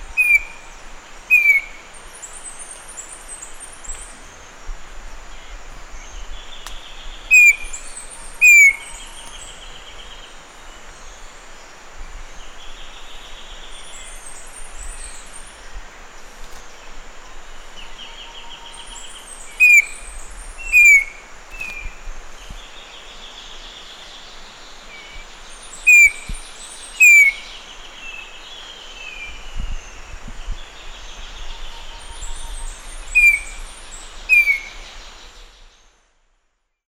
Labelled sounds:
Chestnut-backed Antbird (Poliocrania exsul)
- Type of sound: song